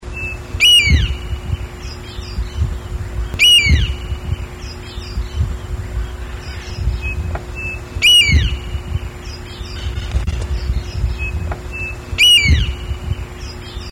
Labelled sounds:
Grey-lined Hawk (Buteo nitidus)
- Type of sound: call
- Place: Córrego Fundo, Catalão, Goiás state, Brazil
- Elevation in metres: 700
- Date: 2005-01-24 10:30